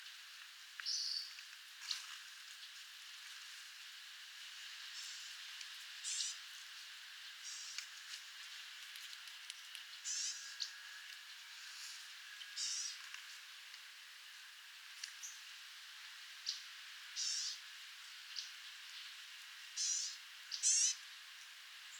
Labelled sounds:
White-lored Gnatcatcher (Polioptila albiloris)
- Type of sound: call
- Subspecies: vanrossemi
- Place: Ventanilla, Mazunte, Santa María Tonameca, Oaxaca, Mexico
- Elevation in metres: 60
- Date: 2021-01-10 09:30